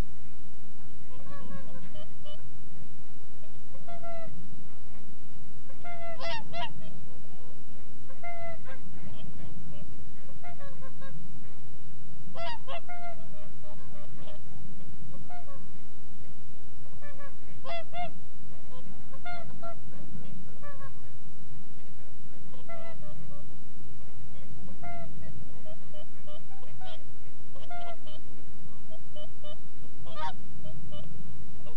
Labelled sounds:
Whooper Swan (Cygnus cygnus)
- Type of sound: nocturnal flight call